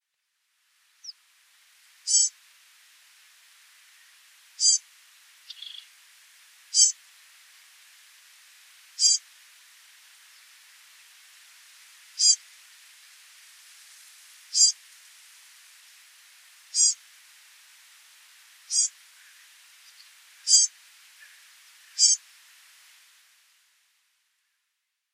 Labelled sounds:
Sedge Warbler (Acrocephalus schoenobaenus)
- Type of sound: begging call
- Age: juvenile
- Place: Ashton Keynes, Wiltshire, England, United Kingdom
- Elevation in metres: 80
- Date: 2014-08-03 18:00